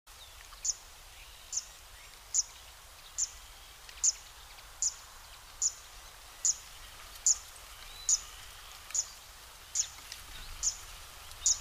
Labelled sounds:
Zitting Cisticola (Cisticola juncidis)
- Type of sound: song
- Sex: male
- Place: bollullos par del condado, huelva, andalucía, Spain
- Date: 2016-06-25
- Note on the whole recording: Sesión 4 de canto de un macho. Curiosamente buena parte del tiempo realiza sus emisiones posado, cosa no demasiado común en esta especie que normalmente canta mientras vuela. Grabado por audiotrampeo en una zona de olivar de secano cercano a un pastizal